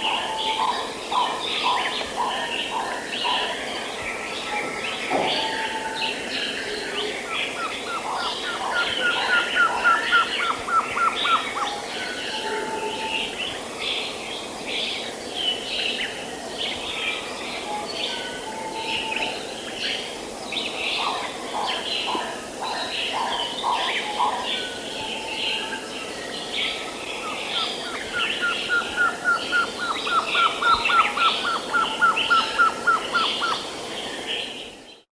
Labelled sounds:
Gartered Trogon (Trogon caligatus)
- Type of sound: long call